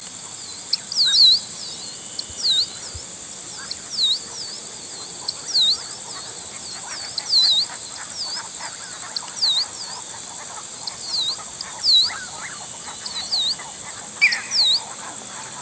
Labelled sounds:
Spot-tailed Nightjar (Hydropsalis maculicaudus)